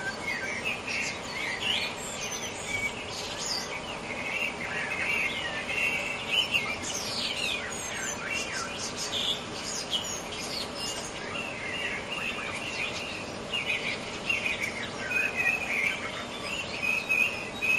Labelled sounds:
Song Thrush (Turdus philomelos)
- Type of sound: song